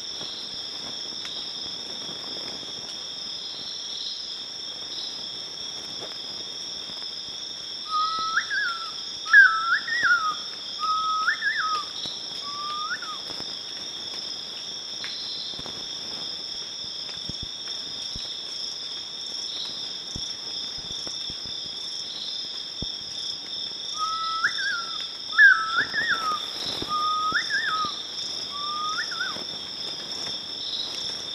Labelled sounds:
Sri Lanka Bay Owl (Phodilus assimilis)
- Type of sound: song